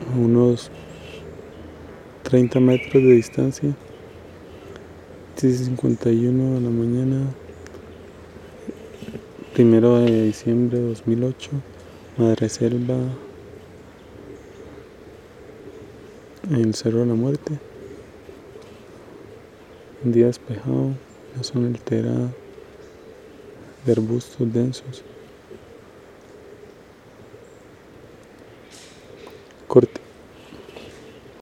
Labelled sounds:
Grey-breasted Wood Wren (Henicorhina leucophrys)
- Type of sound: call